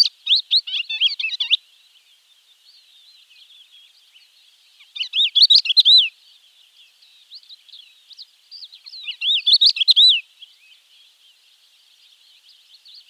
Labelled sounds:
Thekla's Lark (Galerida theklae)